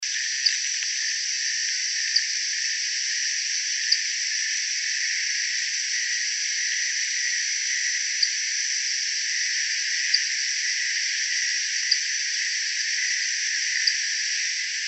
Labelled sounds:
Scissor-tailed Nightjar (Hydropsalis torquata)
- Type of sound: call
- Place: Reserva Ecológica Costanera Sur, Buenos Aires, Argentina
- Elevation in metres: 0
- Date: 2016-12-01 22:00